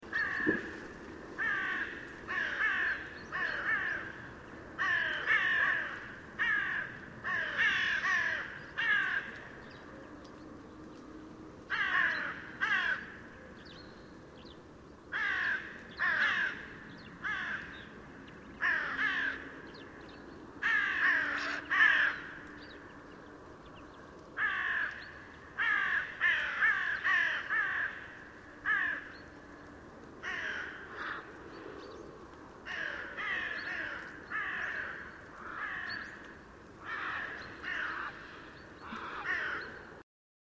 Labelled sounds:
Carrion Crow (Corvus corone)
- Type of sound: call, flight call
- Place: Joyeux, Ain, Auvergne-Rhône-Alpes, France
- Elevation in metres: 280
- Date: 2018-12-23 10:00